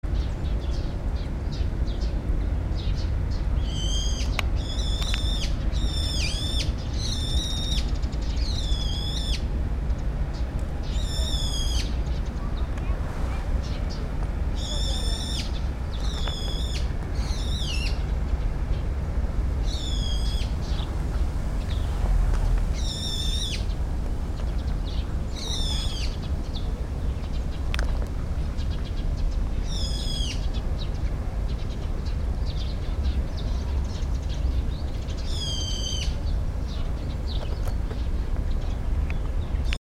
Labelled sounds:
Brown-eared Bulbul (Hypsipetes amaurotis)
- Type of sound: call
- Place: Beijing, Yuanmingyuan Park, China
- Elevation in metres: 50
- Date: 2014-11-02 09:00
- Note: A rare bird in Beijing